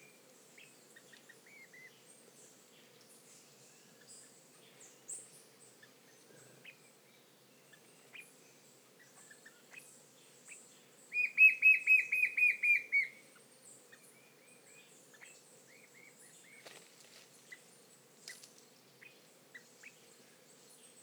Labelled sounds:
White-shouldered Fire-eye (Pyriglena leucoptera)